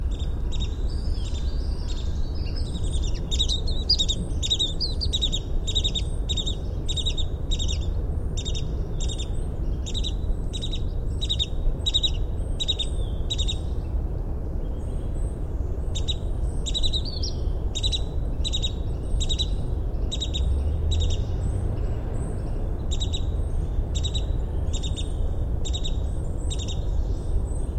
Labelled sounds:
Pygmy Nuthatch (Sitta pygmaea)
- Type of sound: song
- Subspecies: flavinucha
- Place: Mex DF entrance Desierto de los Leones, Mexico
- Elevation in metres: 2900
- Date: 2015-11-12 08:00